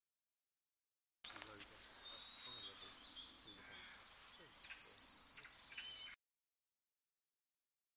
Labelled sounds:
White-throated Sparrow (Zonotrichia albicollis)
- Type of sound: song
- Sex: male
- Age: adult
- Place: Great Britain (near Barcombe), East Sussex, England, United Kingdom
- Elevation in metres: 20
- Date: 2021-04-09 10:30
- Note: Recording amplified singing from a patch of willows